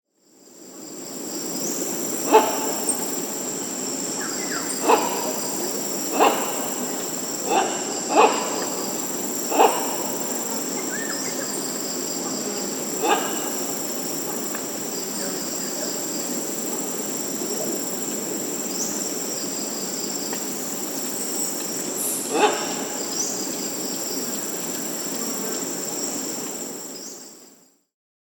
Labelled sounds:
Knobbed Hornbill (Rhyticeros cassidix)
- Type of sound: call
- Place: Kulisusu Utara, Kabupaten Buton Utara, Sulawesi Tenggara, Indonesia
- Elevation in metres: 40
- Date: 2016-07-14